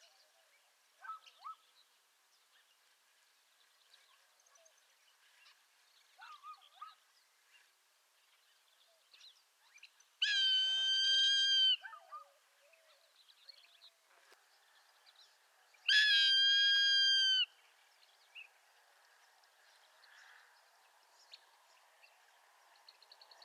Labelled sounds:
Swainson's Hawk (Buteo swainsoni)
- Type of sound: call